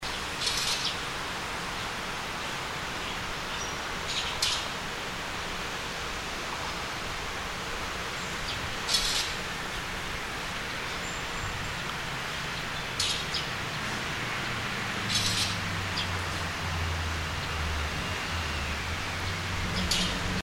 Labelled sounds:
Black Drongo (Dicrurus macrocercus)
- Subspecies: harterti
- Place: National Taiwan University, Taipei City, Taiwan
- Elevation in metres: 15
- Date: 2011-05-31 06:45